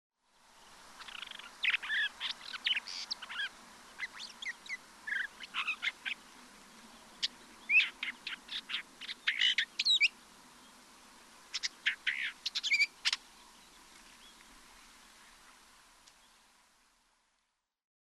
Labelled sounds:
Lesser Grey Shrike (Lanius minor)
- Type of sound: song
- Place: Kurty-Kanshengel road, Kazakhstan
- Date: 2023-05-24 14:00